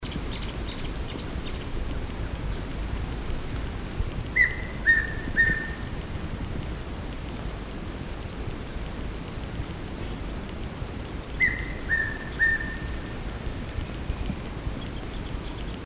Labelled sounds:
Tawny-rumped Tyrannulet (Phyllomyias uropygialis)
- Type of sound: call
- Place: Pichincha: Loma Yanayacu Polylepis forest, Volcán Pichincha, Ecuador
- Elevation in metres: 3700
- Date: 1991-11-20 06:04